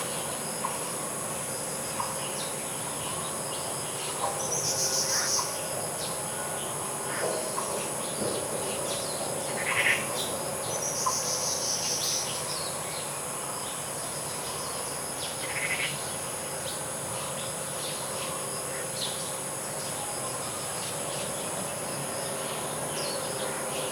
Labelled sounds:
Grey-cheeked Fulvetta (Alcippe morrisonia)
- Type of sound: call